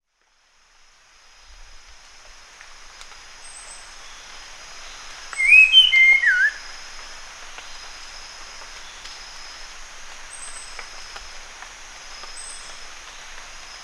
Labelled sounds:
White-necked Babbler (Stachyris leucotis)
- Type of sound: song
- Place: Danum Valley, Sabah, Borneo, Malaysia
- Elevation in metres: 300